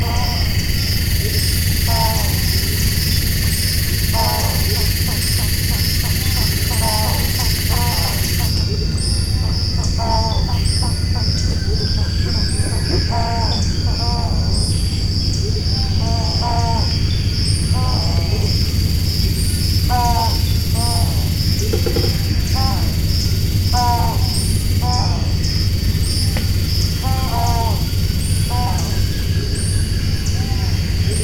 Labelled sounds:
Broad-billed Motmot (Electron platyrhynchum)
- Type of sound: song
- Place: CICRA, Madre de Dios, PE, Peru
- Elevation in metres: 250
- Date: 2006-08-15 05:35
- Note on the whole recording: Weather: Clear, humid. Perch height: 20m. Distance to observer: 25m. Id-ed by: Voice. Sex of main vocalizer: ?. Number vocalizing: 1